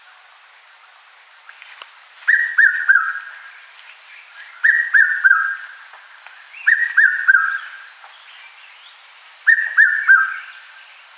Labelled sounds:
Red-chested Cuckoo (Cuculus solitarius)
- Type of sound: song
- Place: Kanyanchu, Kibale Forest, Uganda
- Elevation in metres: 1400
- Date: 2018-07-31 14:00
- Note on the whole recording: Natural calls of single individual perched 6 meters high in forest tree